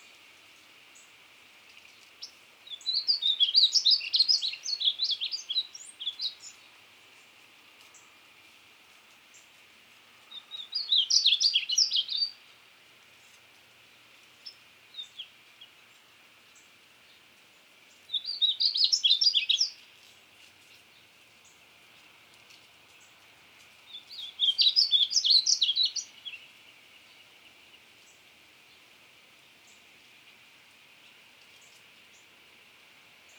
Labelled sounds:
Painted Bunting (Passerina ciris)